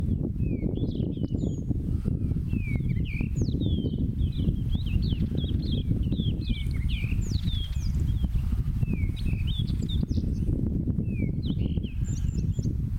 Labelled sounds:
Cape Robin-Chat (Cossypha caffra)
- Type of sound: song
- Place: AlpineSwift trails, Naudesnek pass, Eastern Cape, South Africa
- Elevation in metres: 1900
- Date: 2018-11-02 15:30